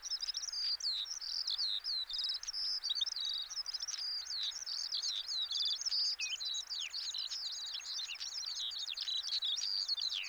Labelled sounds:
Eurasian Skylark (Alauda arvensis)
- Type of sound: song